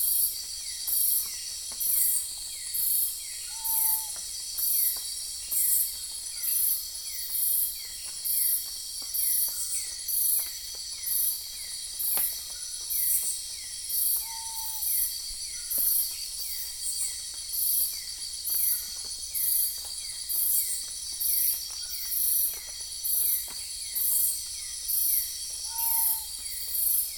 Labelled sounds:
Reddish Scops Owl (Otus rufescens)
- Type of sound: call